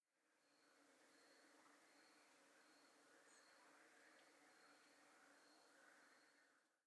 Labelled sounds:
Spotted Flycatcher (Muscicapa striata)
- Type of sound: nocturnal flight call
- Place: Waltenheim, Haut-Rhin, Grand Est, France
- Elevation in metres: 280
- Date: 2020-05-28 02:40
- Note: Recorded with Olympus LS-P4 and Primo EM-172 microphones Filters used High-pass filter Hz -12dB, fade in, fade out